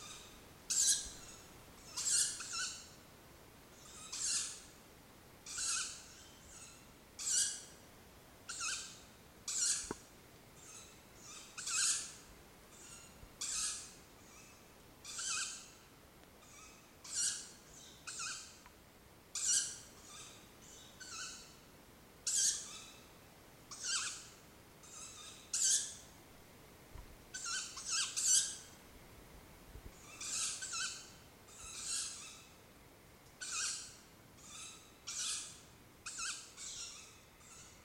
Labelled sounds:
Tawny Owl (Strix aluco)
- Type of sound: call
- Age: juvenile
- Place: Gmina Dźwierzuty (near Sąpłaty), Powiat szczycieński, warmińsko-mazurskie, Poland
- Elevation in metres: 160
- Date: 2019-06-01 23:30
- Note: 4 juvenille strix aluco without adults, jumping on trees, trying fly. There are ot afraid me